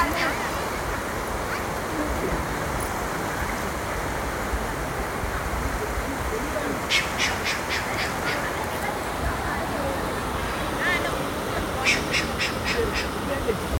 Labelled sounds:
Stork-billed Kingfisher (Pelargopsis capensis)
- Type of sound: alarm call